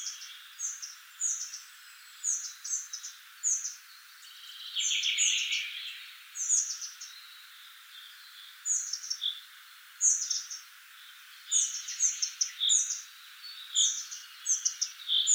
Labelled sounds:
Spotted Flycatcher (Muscicapa striata)